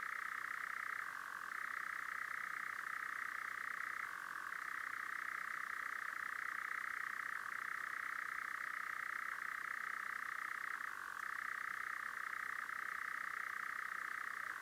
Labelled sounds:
European Nightjar (Caprimulgus europaeus)
- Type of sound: song